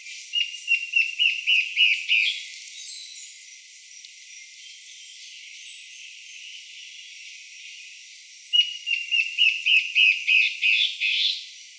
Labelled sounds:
Peruvian Warbling Antbird (Hypocnemis peruviana)
- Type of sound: song